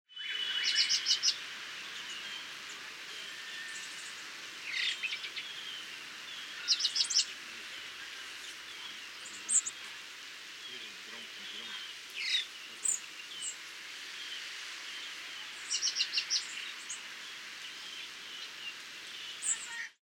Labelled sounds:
Abyssinian Thrush (Turdus abyssinicus)
- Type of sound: call
- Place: Sululta plain, Ethiopia
- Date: 2015-11-30 11:00
- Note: Different call types